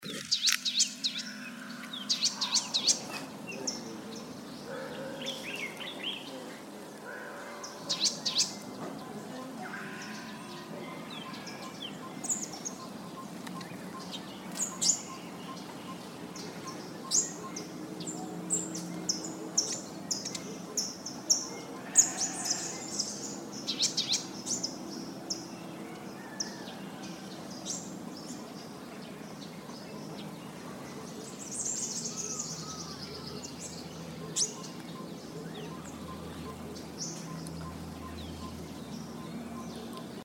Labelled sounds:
Variable Sunbird (Cinnyris venustus)
- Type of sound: call, song
- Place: Acacia Drive - Karen Camp & Hotel (near Nairobi), Kibera, Nairobi County, Kenya
- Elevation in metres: 1900
- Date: 2019-09-22 06:00